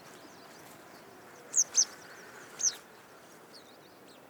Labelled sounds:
Eastern Yellow Wagtail (Motacilla tschutschensis)
- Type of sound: call
- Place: Amarapura, Mandalay, Myanmar
- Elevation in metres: 70
- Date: 2019-10-28 10:47